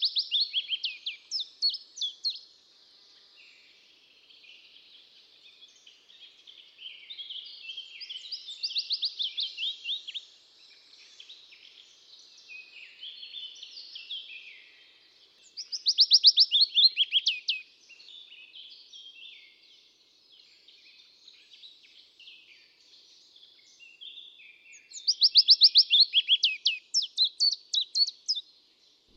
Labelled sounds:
Willow Warbler (Phylloscopus trochilus)